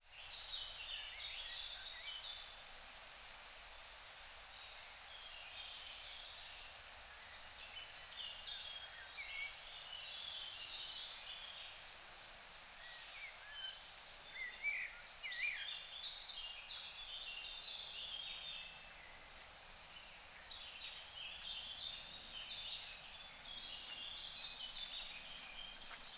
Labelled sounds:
European Robin (Erithacus rubecula)
- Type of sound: alarm call, hawk alarm/whistle
- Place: East Hertfordshire District, Hertfordshire, England, United Kingdom
- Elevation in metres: 90
- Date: 2023-06-07 12:30